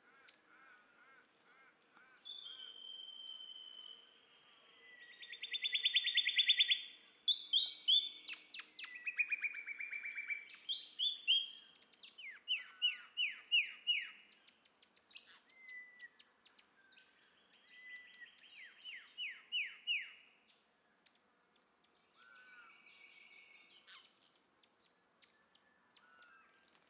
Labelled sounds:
White-throated Treecreeper (Cormobates leucophaea)